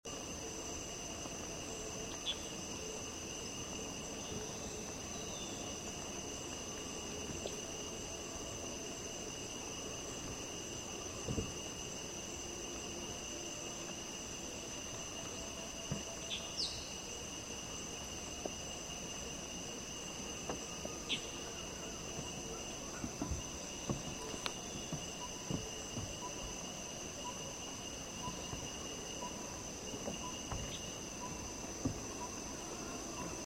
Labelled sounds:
Yellow-mantled Weaver (Ploceus tricolor)
- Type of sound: call
- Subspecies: tricolor
- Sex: male
- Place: Kakum Nationalpark, Ghana
- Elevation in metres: 190
- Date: 2013-03-27 08:00
- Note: Two birds, calling nicely near one of the canopy platforms where there are several of the hanging nests not far away